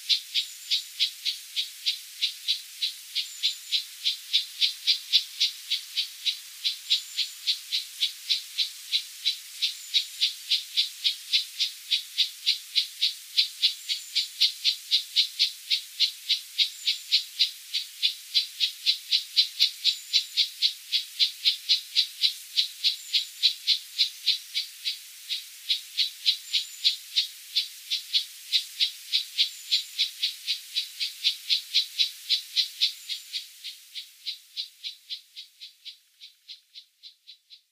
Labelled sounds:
Garden Warbler (Sylvia borin)
- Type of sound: call